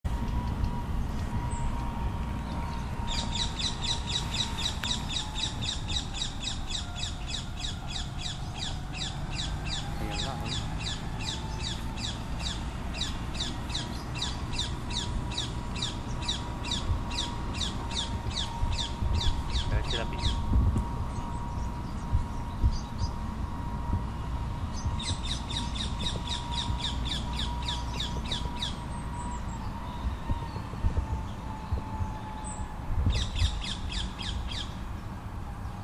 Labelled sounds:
Rose-ringed Parakeet (Psittacula krameri)
- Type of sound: call
- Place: parque del alamillo, sevilla, andalucía, Spain
- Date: 2014-11-10
- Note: Urban park with natural vegetation and a lake. Un gran parque periurbano con vegetación autóptona y dos lagos